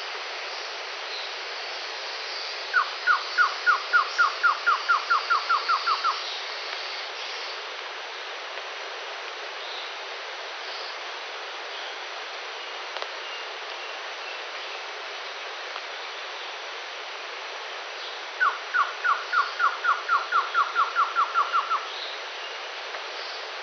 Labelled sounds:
Black Antshrike (Thamnophilus nigriceps)
- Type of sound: song